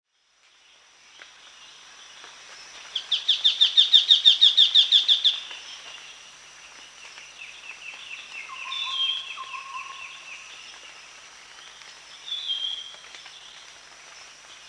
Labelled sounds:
Scaly-crowned Babbler (Malacopteron cinereum)
- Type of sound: song
- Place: Danum Valley, Sabah, Borneo, Malaysia
- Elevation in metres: 240